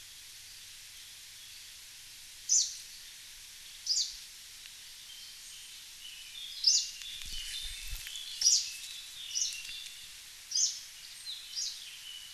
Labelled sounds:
Greenish Warbler (Phylloscopus trochiloides)
- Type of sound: call, song
- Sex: male
- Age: adult
- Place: Ogród Botaniczny Uniwersytetu Marii Curie-Skłodowskiej (near Lublin), Lublin, Lubelskie, Poland
- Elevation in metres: 200
- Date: 2020-07-18 08:30
- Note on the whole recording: adult male ..... by himself , although i had seen an adult bird feeding at least 2 juvs about a week earlier